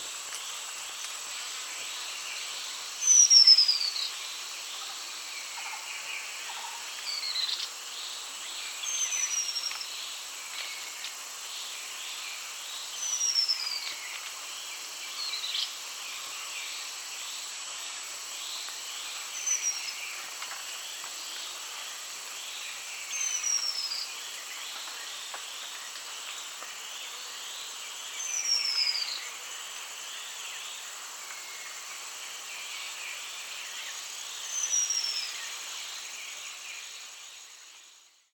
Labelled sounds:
Grey-throated Babbler (Stachyris nigriceps)
- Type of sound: song